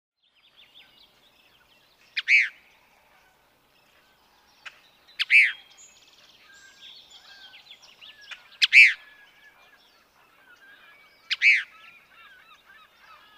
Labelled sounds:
Cassin's Kingbird (Tyrannus vociferans)
- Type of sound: call
- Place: Otay Lakes, San Diego Co., California, United States
- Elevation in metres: 140
- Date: 2013-03-29 08:37